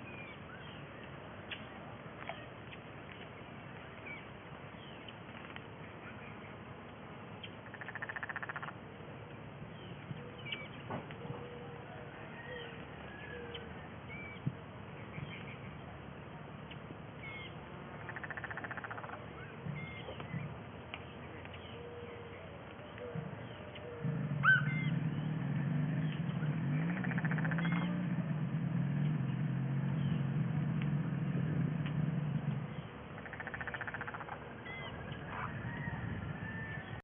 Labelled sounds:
Mangrove Cuckoo (Coccyzus minor)
- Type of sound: within throat vocalisations